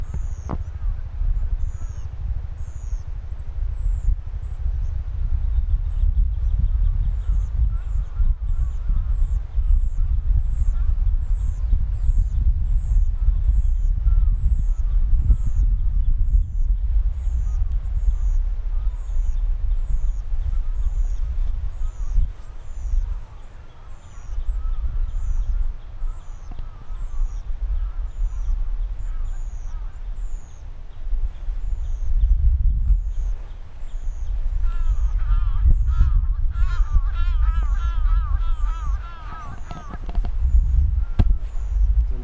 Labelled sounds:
Olive Ibis (Bostrychia olivacea)
- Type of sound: call
- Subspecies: akeleyorum
- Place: Castle Lodge Mount Kenya, Kenya
- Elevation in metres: 2100
- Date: 2023-04-02 18:00